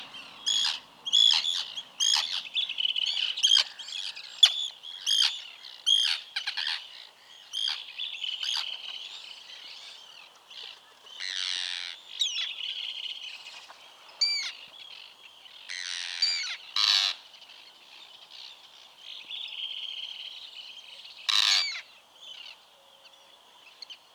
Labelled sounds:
Arctic Tern (Sterna paradisaea)
- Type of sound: call
- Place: Arnarstapi, Western Region, Iceland
- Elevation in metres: 10
- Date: 2018-07-14 11:00